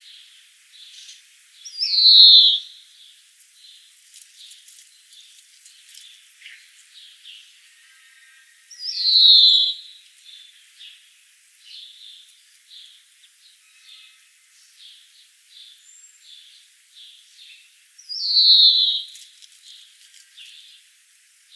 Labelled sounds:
European Greenfinch (Chloris chloris)
- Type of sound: song
- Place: Augsburg, Vogelmauer 13, Germany
- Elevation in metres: 480
- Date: 2015-04-16